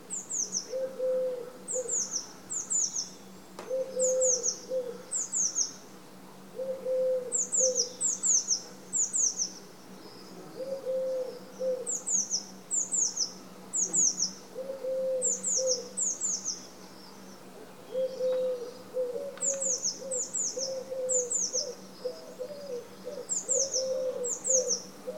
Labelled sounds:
Eurasian Blue Tit (Cyanistes caeruleus)
- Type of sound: call
- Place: Norwich, Norfolk, England, United Kingdom
- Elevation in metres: 10
- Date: 2020-05-03 07:55